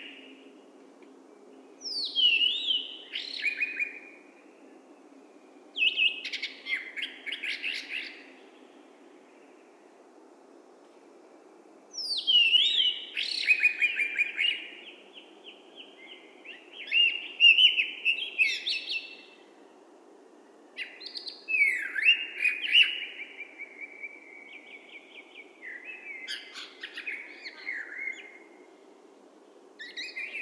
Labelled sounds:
Chinese Blackbird (Turdus mandarinus)
- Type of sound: dawn song